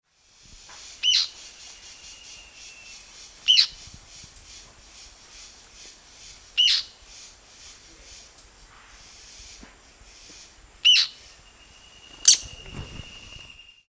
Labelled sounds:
White-browed Antbird (Myrmoborus leucophrys)
- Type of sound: call
- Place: Amazon Manu Lodge, Madre de Dios, Peru
- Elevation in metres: 260
- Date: 2011-10-10 10:17
- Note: Female in secondary growth at edge of clearing. Last call as taking flight